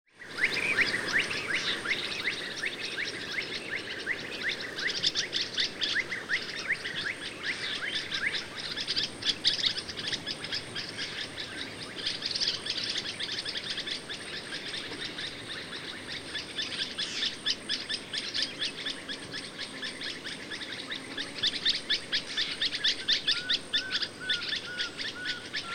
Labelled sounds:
Stone Partridge (Ptilopachus petrosus)
- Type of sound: call
- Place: Kiang Central, Lower River, Gambia
- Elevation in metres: 10
- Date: 2018-06-20 19:00
- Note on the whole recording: Calls at dusk